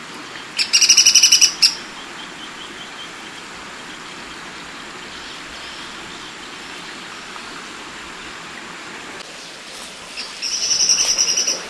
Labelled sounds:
Sunda Pygmy Woodpecker (Yungipicus moluccensis)
- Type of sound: call
- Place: Air Hitam Dalum, Perak, Malaysia
- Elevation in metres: 20
- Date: 2013-09-01 11:00